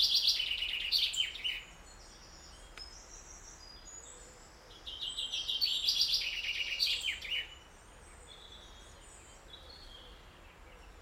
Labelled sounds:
Common Chaffinch (Fringilla coelebs)
- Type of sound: song